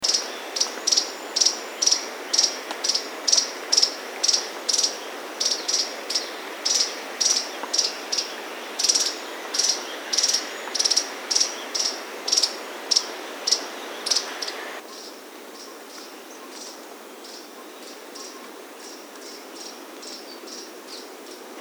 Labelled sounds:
Grey-bellied Tesia (Tesia cyaniventer)
- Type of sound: call
- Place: Mishmi, rd up to Muyudia c1500-1700m, Arunachal Pradesh, India
- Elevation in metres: 1500
- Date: 2013-04-05 15:00